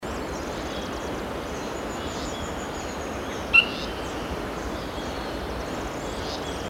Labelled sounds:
Long-tailed Tapaculo (Scytalopus micropterus)
- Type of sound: song
- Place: Zamora-Chinchipe: near Panguri, Ecuador
- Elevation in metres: 1700
- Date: 2006-09-24 05:45